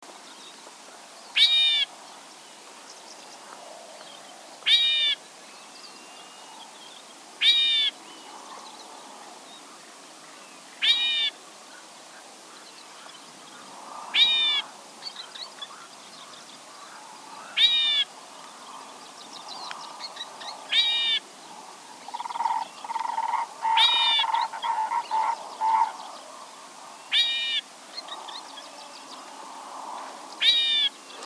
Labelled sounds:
Cape Longclaw (Macronyx capensis)
- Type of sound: song
- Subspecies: colletti
- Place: Benfontijn Gamereserve, Lejweleputswa, Free State, South Africa
- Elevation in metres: 1200
- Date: 2013-02-04